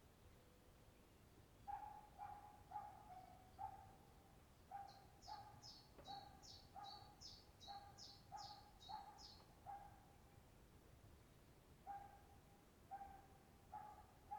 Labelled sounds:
Common Chiffchaff (Phylloscopus collybita)